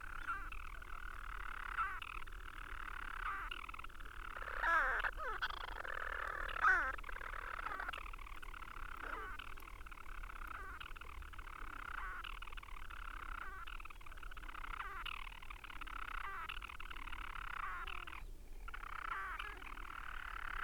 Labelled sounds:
European Storm Petrel (Hydrobates pelagicus)
- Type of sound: song
- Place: Marloes and St. Brides, Pembrokeshire, Wales, United Kingdom
- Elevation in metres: 30
- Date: 2016-05-17 01:03
- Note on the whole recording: Storm petrel song ..? not filtered ... parabolic ... background noise